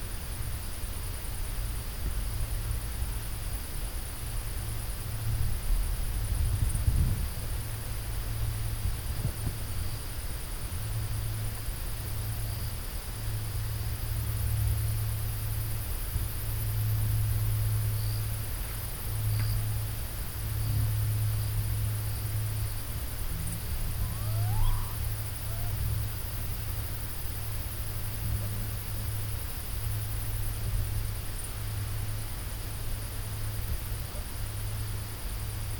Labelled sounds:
Little Owl (Athene noctua)
- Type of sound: call